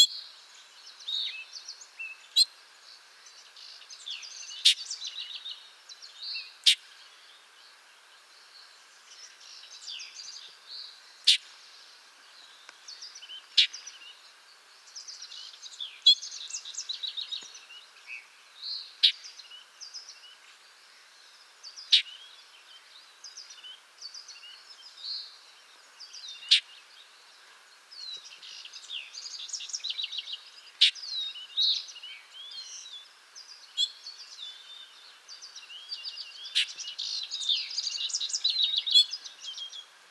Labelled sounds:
Hooded Oriole (Icterus cucullatus)
- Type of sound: call